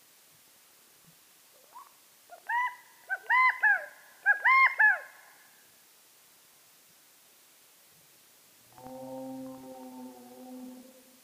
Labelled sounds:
California Quail (Callipepla californica)